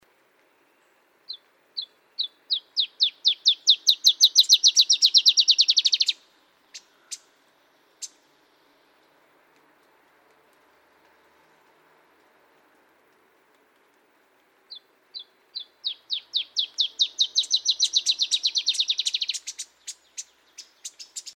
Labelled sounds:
Black-crested Warbler (Myiothlypis nigrocristata)
- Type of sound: call, song
- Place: Bogotá. Cerro Guadalupe, Colombia
- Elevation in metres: 3040
- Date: 2012-04-13 07:35
- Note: Montane forest. Pair, after playback. The birds reacted very aggressively to playback of the song of Drymophila malura from SE Brazil. A potential lump?